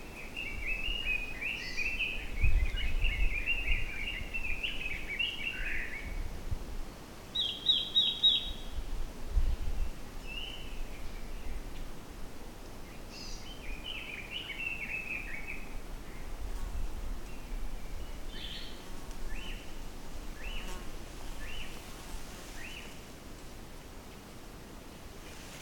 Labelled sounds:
Hawaii Elepaio (Chasiempis sandwichensis)